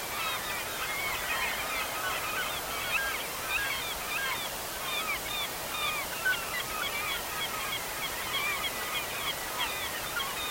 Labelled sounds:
American Herring Gull (Larus smithsonianus)
- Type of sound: call